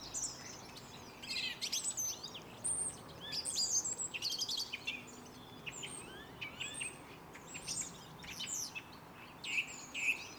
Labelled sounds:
Song Thrush (Turdus philomelos)